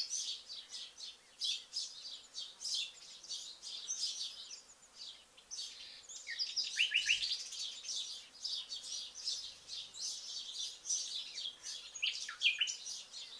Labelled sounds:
House Sparrow (Passer domesticus)